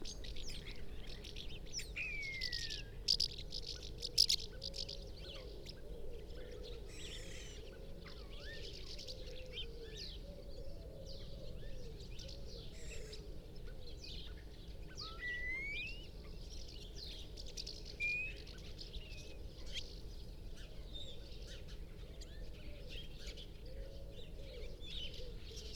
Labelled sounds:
Common House Martin (Delichon urbicum)
- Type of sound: call
- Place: Ryedale District (near Helperthorpe), North Yorkshire, England, United Kingdom
- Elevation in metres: 80
- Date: 2016-08-10 06:27
- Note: House martin calls ... not filtered ... parabolic ... background noise